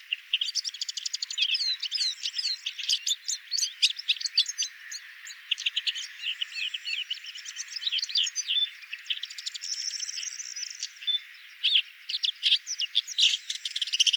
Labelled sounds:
Red-backed Shrike (Lanius collurio)
- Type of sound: song